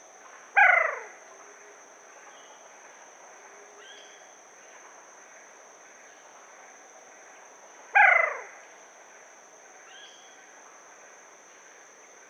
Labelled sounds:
Malayan Banded Pitta (Hydrornis irena)
- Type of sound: song